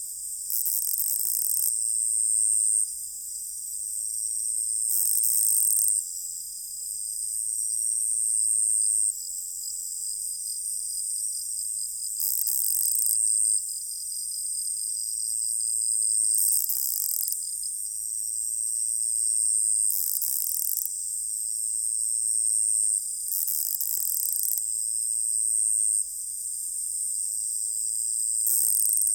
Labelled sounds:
Pacific Ducetia (Ducetia japonica)
- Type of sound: calling song